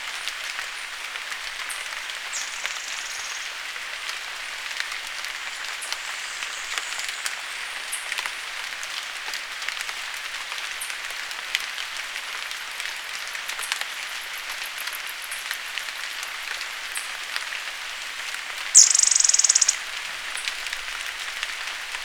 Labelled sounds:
Cinnamon Flycatcher (Pyrrhomyias cinnamomeus)
- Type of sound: song